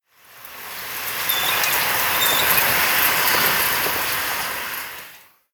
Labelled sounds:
Blue Jay (Cyanocitta cristata)
- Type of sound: call
- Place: Green + Plymouth (near Ann Arbor), Washtenaw County, Michigan, United States
- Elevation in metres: 280
- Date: 2020-04-07 09:30